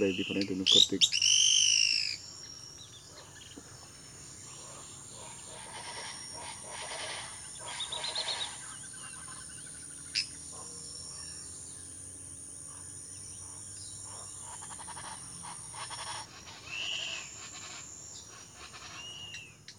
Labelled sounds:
Pale-eyed Pygmy Tyrant (Atalotriccus pilaris)
- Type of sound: song